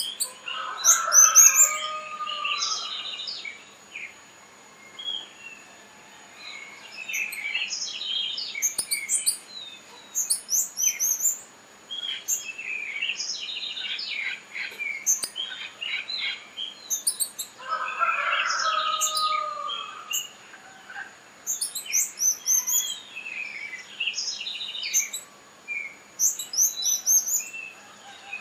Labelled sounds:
Crowned Slaty Flycatcher (Griseotyrannus aurantioatrocristatus)
- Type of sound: song